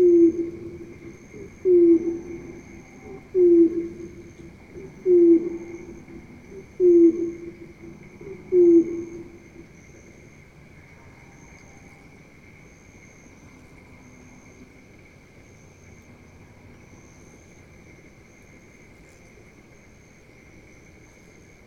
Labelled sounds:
Japanese Night Heron (Gorsachius goisagi)
- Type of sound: song